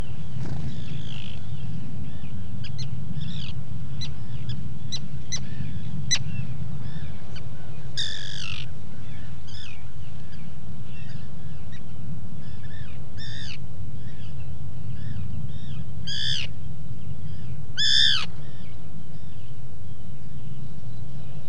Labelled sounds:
Common Tern (Sterna hirundo)
- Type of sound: nocturnal flight call
- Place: Carne, Wexford, County Wexford, Ireland
- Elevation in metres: 0
- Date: 2022-07-13 02:30